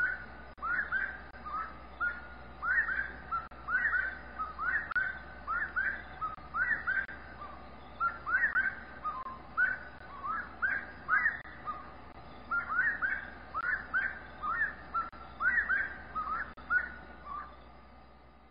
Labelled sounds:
Slaty-breasted Wood Rail (Aramides saracura)
- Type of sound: call